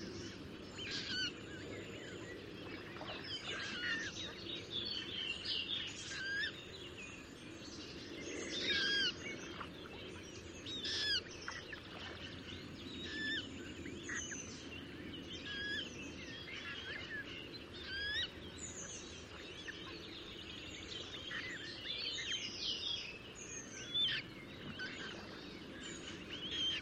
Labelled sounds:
Eurasian Coot (Fulica atra)
- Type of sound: call